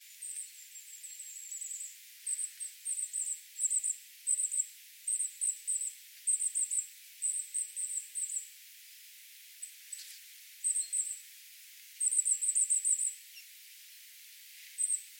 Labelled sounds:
Common Firecrest (Regulus ignicapilla)
- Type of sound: call
- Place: Gotha (near Kurort Brotterode), Thüringen, Germany
- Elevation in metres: 900
- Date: 2016-04-19 12:00